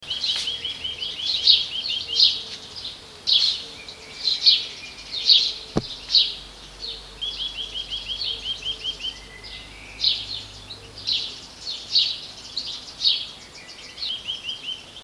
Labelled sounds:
Eurasian Nuthatch (Sitta europaea)
- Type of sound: call
- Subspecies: caesia
- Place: Parentis-en-Born, Landes forest, Aquitaine, France
- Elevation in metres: 40
- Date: 2013-04-16 13:00
- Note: Nor modified recording. call coming from a linden tree